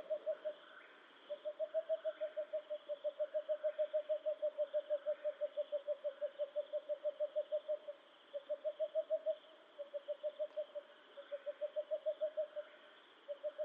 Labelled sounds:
Whiskered Screech Owl (Megascops trichopsis)
- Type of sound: song